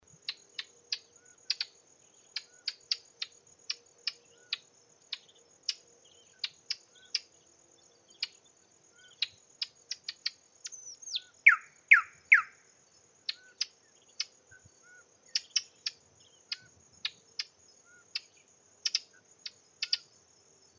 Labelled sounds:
Long-billed Wren (Cantorchilus longirostris)
- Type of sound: call
- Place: Rio Preto, Itanhaém, São Paulo, Brazil
- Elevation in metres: 20
- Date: 2016-09-12 06:30